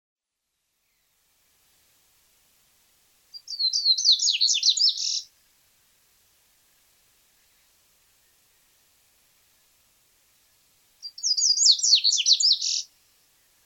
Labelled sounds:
Yellow-bellied Seedeater (Sporophila nigricollis)
- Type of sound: song
- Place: Villa de Leyva-Nido Verde Boyaca Colombia, Colombia
- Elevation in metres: 2200